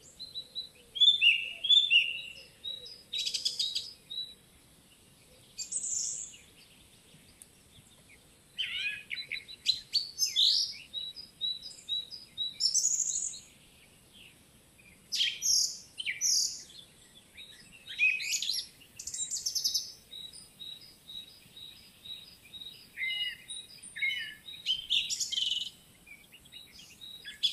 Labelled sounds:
Song Thrush (Turdus philomelos)
- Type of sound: song